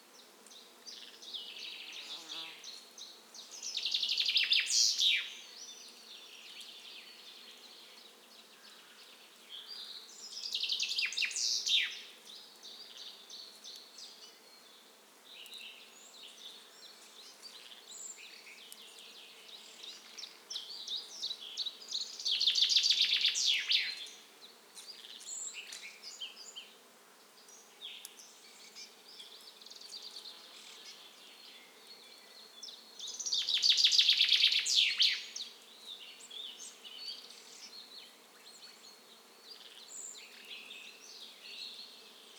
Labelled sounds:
Common Chaffinch (Fringilla coelebs)
- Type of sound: song